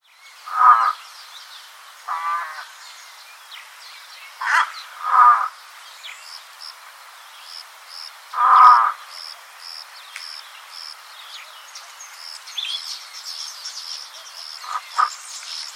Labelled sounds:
African Spoonbill (Platalea alba)
- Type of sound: call
- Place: Port Alfred, Eastern Cape, South Africa
- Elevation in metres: 0
- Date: 2017-09-03 16:32
- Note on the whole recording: Bird in small group calling from a tree top next to a pond